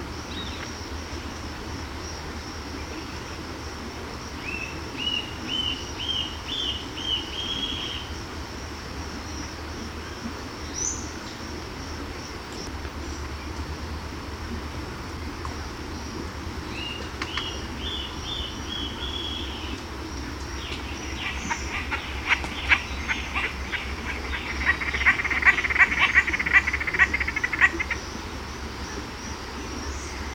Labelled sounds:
Henna-capped Foliage-gleaner (Clibanornis rectirostris)